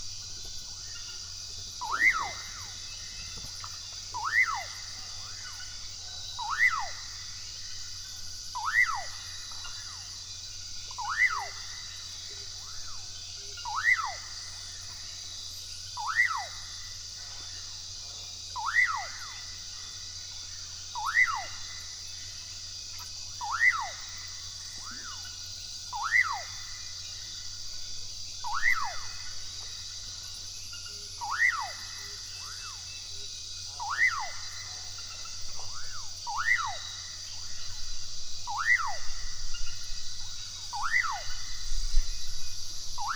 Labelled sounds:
Pauraque (Nyctidromus albicollis)
- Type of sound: song